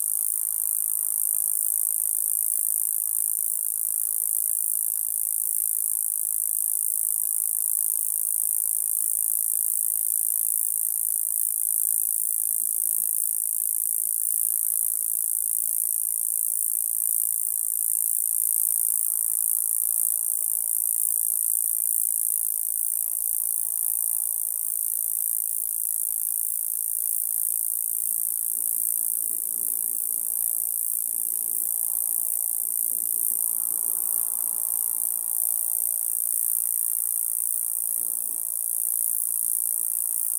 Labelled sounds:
Heath Bushcricket (Gampsocleis glabra)
- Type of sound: calling song
- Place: Lozere, Causse Mejean, 2013-08-28 loc.1, France
- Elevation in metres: 1035
- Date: 2013-08-28 11:23